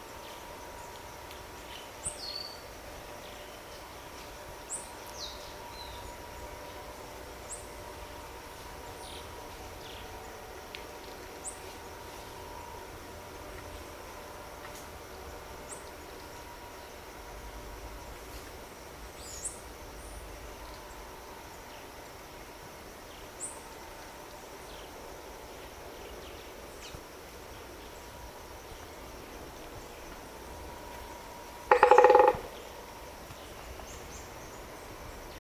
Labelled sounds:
Guayaquil Woodpecker (Campephilus gayaquilensis)
- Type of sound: drumming